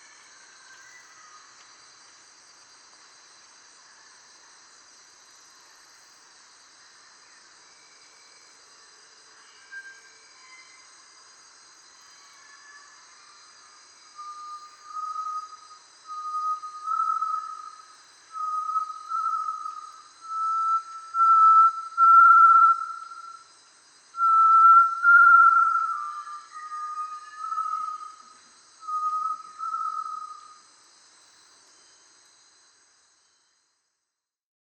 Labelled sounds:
Great Tinamou (Tinamus major)
- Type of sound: song